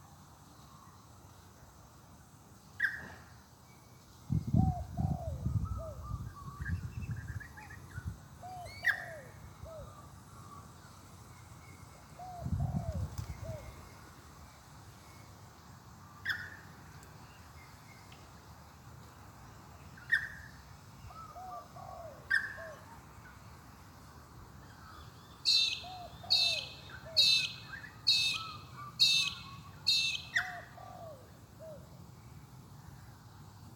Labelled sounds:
Little Friarbird (Philemon citreogularis)
- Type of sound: call